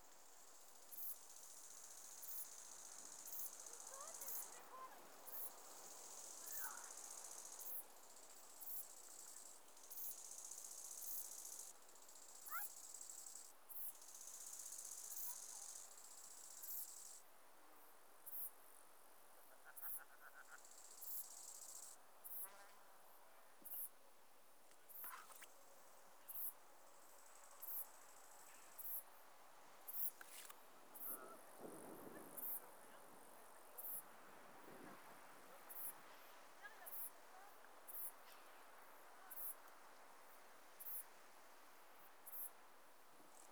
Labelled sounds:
Ephippiger diurnus
- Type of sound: calling song